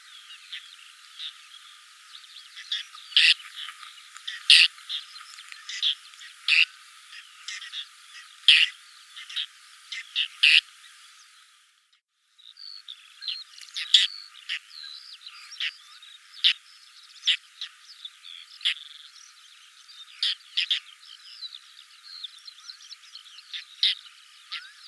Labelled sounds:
Whiskered Tern (Chlidonias hybrida)
- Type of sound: call